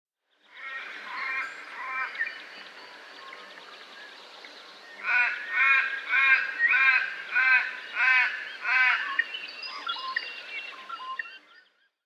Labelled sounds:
Little Raven (Corvus mellori)
- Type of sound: call
- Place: Nyngan, New South Wales, Australia
- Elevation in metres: 180
- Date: 2018-08-19 07:00